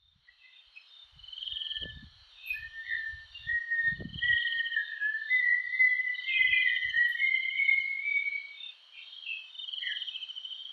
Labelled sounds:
Banded Bay Cuckoo (Cacomantis sonneratii)
- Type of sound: song
- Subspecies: sonneratii
- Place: Phou Phamarn Rock View Point, Phou Hin Poun NPA, Khammouane, Laos
- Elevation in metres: 480
- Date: 2022-03-01 06:00
- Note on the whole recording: the "other" (wailing) song type, at dawn; presumably same bird as XC707596 and XC707597